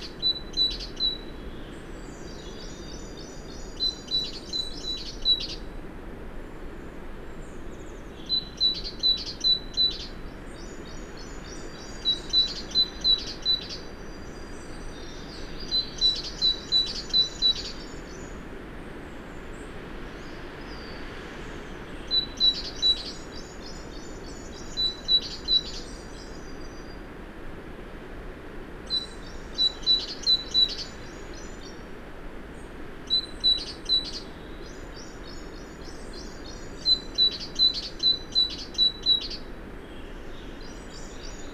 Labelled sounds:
Great Tit (Parus major)
- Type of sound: song